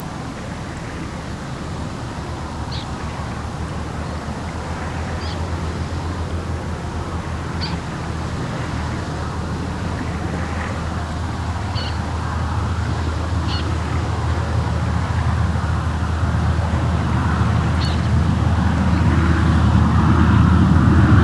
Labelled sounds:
Common Snipe (Gallinago gallinago)
- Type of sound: nocturnal flight call
- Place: Ireland (near Ballyvoge), Cork, County Cork, Ireland
- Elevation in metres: 50
- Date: 2021-09-12 03:00